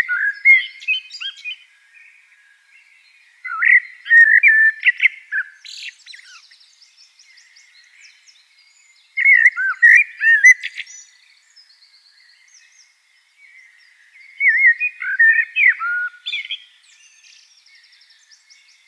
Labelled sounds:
Common Blackbird (Turdus merula)